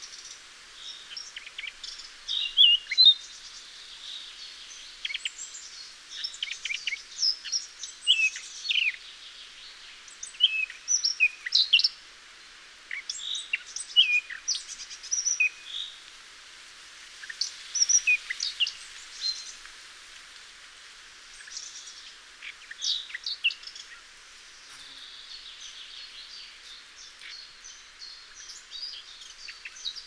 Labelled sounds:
Eurasian Blackcap (Sylvia atricapilla)